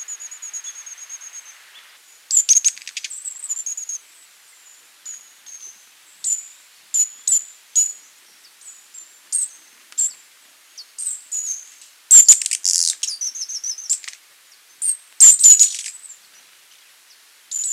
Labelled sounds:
Green-backed Firecrown (Sephanoides sephaniodes)